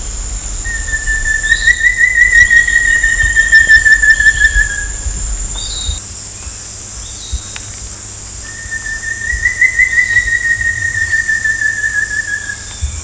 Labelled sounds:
Rufous-fronted Antthrush (Formicarius rufifrons)
- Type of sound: song
- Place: Cocha Cashu Biological Station, Manu National Park, Peru
- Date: 2001-09-04
- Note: Response to playback. Bird approached on playback. series of songs. Habitat: Evergreen lowland forest, Flood plain forest. Ref: CC5B414